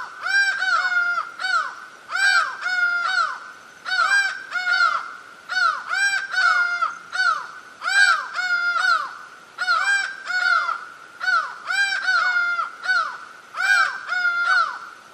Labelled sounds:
Laughing Falcon (Herpetotheres cachinnans)